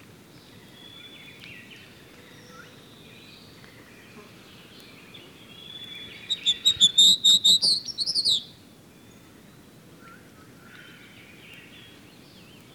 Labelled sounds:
Grey-and-gold Warbler (Myiothlypis fraseri)
- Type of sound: duet